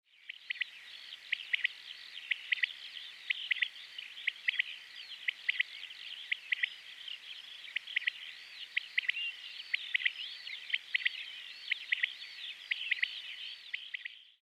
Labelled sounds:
Common Quail (Coturnix coturnix)
- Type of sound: song
- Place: Gréolières, Alpes-Maritimes, Provence-Alpes-Côte d'Azur, France
- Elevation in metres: 1100
- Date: 2014-07-20 05:25